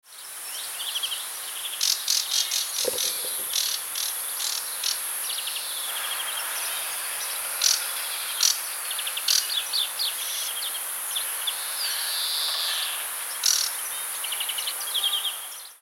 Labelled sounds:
Masked Shrike (Lanius nubicus)
- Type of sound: alarm call
- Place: Ayvalık, Turkey
- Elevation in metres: 90
- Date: 2008-06-16